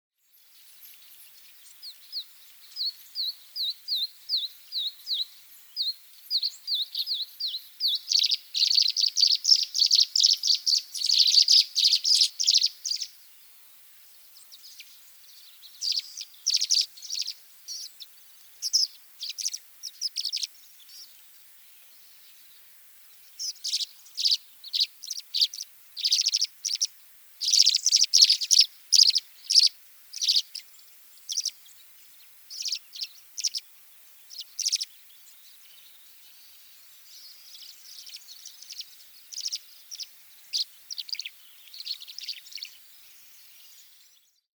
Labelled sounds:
Tree Swallow (Tachycineta bicolor)
- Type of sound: call, flight call
- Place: Monument Rd and nearby trails, Tijuana River Valley, San Diego, California, United States
- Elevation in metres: 10
- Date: 2022-02-03 07:59
- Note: three present, a single perched tree called the first 14 seconds of recording, then one of them did the calling in flight